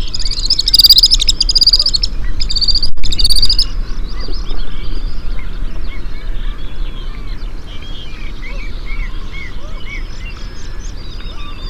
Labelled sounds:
Common Sandpiper (Actitis hypoleucos)